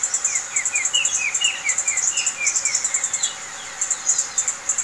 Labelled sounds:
Bougainville White-eye (Zosterops hamlini)
- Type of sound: call
- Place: Mt. Balbi, Autonomous Region of Bougainville, Papua New Guinea
- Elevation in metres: 1293
- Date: 2022-11-05 06:46